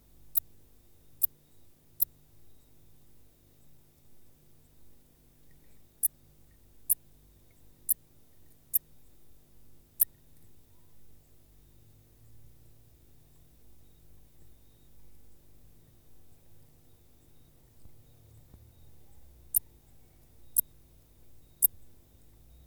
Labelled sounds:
Cyclades Marbled Bush-cricket (Eupholidoptera kykladica)
- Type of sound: calling song